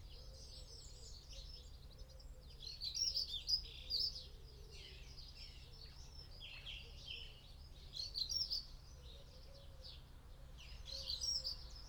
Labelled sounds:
Dunnock (Prunella modularis)
- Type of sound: song